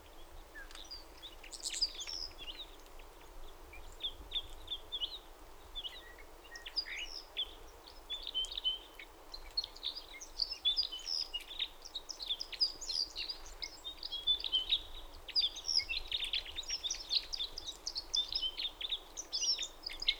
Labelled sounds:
Red Crossbill (Loxia curvirostra)